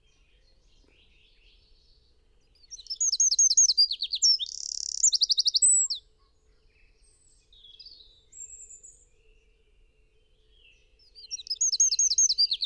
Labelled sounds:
Eurasian Wren (Troglodytes troglodytes)
- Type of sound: song
- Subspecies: troglodytes
- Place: Ryedale District, (near West Lutton), North Yorkshire, England, United Kingdom
- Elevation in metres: 100
- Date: 2019-04-07 06:50